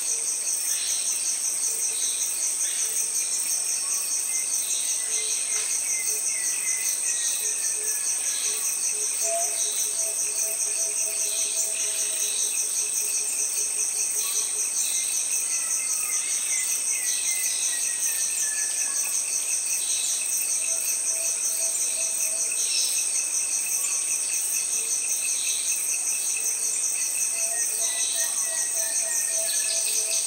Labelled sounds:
Yellow-spotted Barbet (Buccanodon duchaillui)
- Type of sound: song